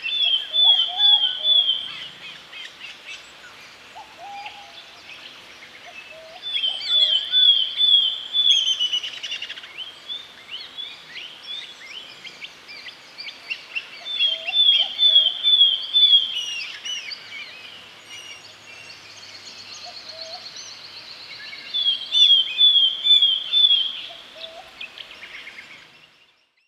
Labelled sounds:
Leaden Flycatcher (Myiagra rubecula)
- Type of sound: song